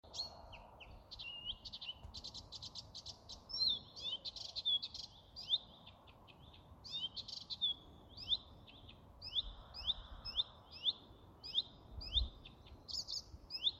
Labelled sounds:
Blyth's Reed Warbler (Acrocephalus dumetorum)
- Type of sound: song
- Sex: male
- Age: adult
- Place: Uppsala Librobäck Fyrisån, Sweden
- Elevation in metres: 5
- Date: 2023-06-30 00:00
- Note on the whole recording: Individual number 2